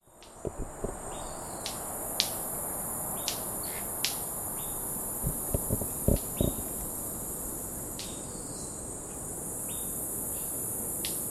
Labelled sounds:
Orange-collared Manakin (Manacus aurantiacus)
- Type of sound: call, song
- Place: Hacienda Baru, Dominical, Costa Rica
- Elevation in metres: 10
- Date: 2015-07-31 10:00